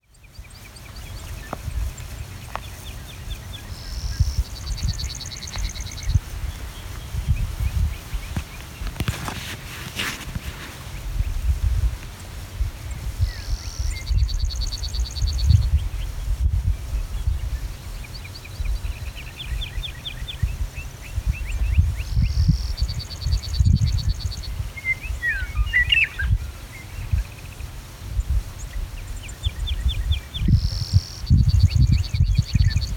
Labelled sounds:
Lark Bunting (Calamospiza melanocorys)
- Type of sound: song
- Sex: male
- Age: adult
- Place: CR 114, Weld County, Colorado, United States
- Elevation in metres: 1700
- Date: 2021-07-11 6:54
- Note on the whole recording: natural vocalizations from several males larking over the prairie